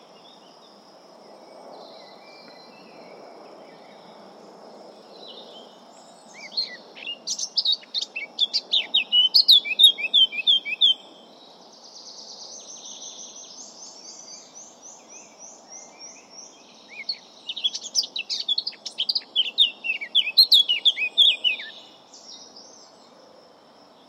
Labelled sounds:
Eurasian Blackcap (Sylvia atricapilla)
- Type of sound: song